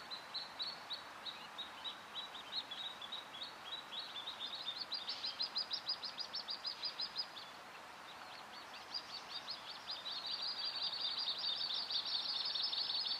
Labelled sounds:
Little Grebe (Tachybaptus ruficollis)
- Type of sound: begging call